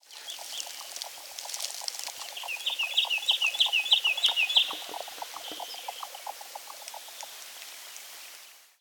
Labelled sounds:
Jack Snipe (Lymnocryptes minimus)
- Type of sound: song
- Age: adult
- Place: Övre Soppero, Kiruna Municipality, Norrbottens län, Sweden
- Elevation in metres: 380
- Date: 2021-06-01 19:30